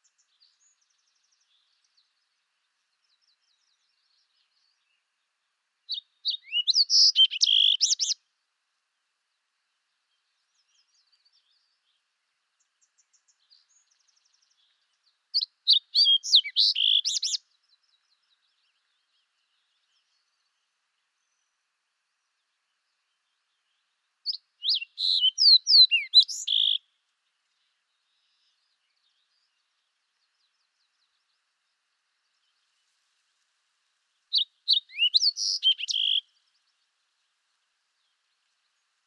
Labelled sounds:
Slate-colored Fox Sparrow (Passerella schistacea)
- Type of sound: song